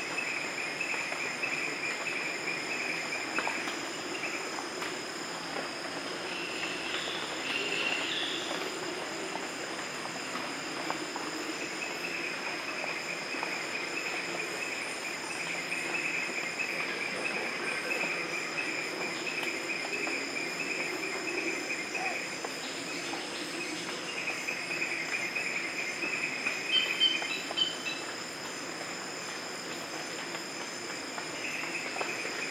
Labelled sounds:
Northern Golden Bulbul (Hypsipetes longirostris)
- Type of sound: song